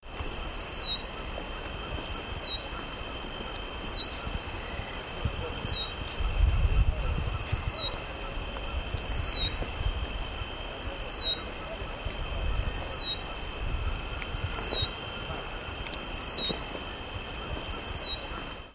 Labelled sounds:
Band-winged Nightjar (Systellura longirostris)
- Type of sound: song
- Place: San Isidro - Andes, Venezuela
- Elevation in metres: 1550
- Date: 2010-12-10 00:00